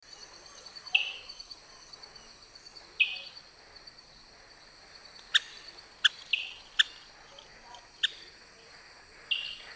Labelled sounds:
Cryptic Honeyeater (Microptilotis imitatrix)
- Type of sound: call
- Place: McClean Bridge Road, Julatten, Queensland, Australia
- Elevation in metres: 400
- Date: 2015-12-31 08:30
- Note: a few calls from a bird moving low through dense, viny growth in dense forest along a small river